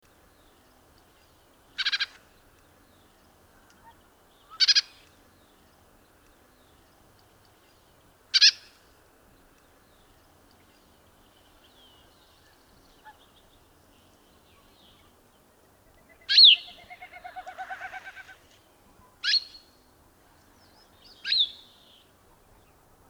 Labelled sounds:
Grey-cheeked Thrush (Catharus minimus)
- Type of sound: call
- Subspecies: aliciae
- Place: Snake River, Teller Highway, Nome Census Area, Alaska, United States
- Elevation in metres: 10
- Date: 2013-06-03 00:45
- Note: natural vocalization; chatter calls from one of a pair moving low through a dense willow carr surrounded by tundra. These birds seemed quite alarmed by my presence, and I suspect I was near a nest. As far as I know this represents the first recording of this rare vocalization